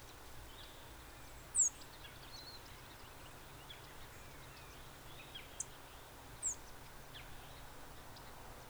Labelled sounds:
Field Sparrow (Spizella pusilla)
- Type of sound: flight call
- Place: Bensalem Township (near Riverside), Burlington County, New Jersey, United States
- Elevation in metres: 10
- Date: 2023-10-14 07:12